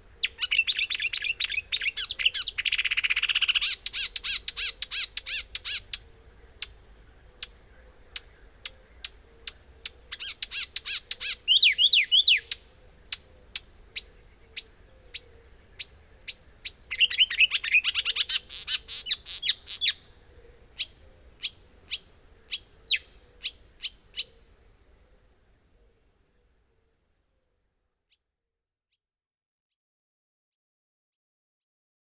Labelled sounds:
Marsh Warbler (Acrocephalus palustris)
- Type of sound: song